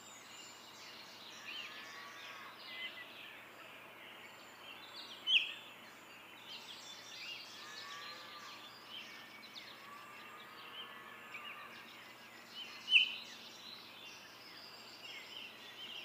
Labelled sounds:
Baltimore Oriole (Icterus galbula)
- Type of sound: call